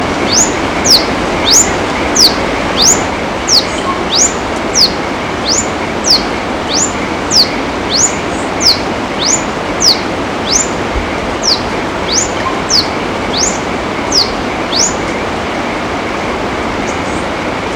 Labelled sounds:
Yellow-throated Bush Tanager (Chlorospingus flavigularis)
- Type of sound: call
- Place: San Pedro (i.e. Cock of the Rock Lodge), Manu Road (1500-1700), Peru
- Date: 2001-10-16
- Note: series of call notes; given in rain; some distortion. Habitat: Montane forest (>1000 m asl), Roadside, Secondary growth. Ref: CR01A685